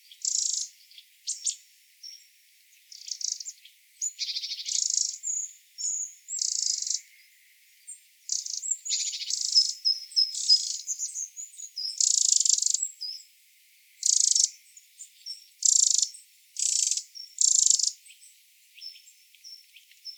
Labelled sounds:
Eurasian Wren (Troglodytes troglodytes)
- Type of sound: alarm call